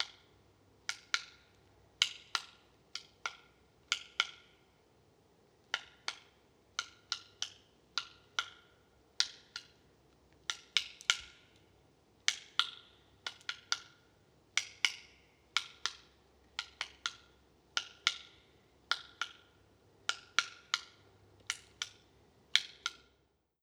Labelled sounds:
Black Woodpecker (Dryocopus martius)
- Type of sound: pecking